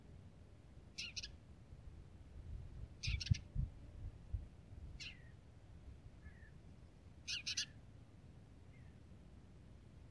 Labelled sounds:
House Sparrow (Passer domesticus)
- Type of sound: call
- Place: Telpost Brobbelbies Zuid (Najaar) (near Uden), Uden, Noord-Brabant, Netherlands
- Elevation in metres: 20
- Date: 2022-09-22 11:32